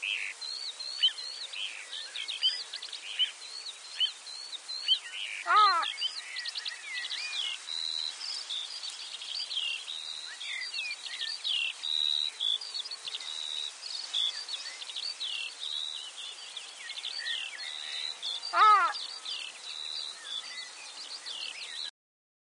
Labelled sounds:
Ruddy Shelduck (Tadorna ferruginea)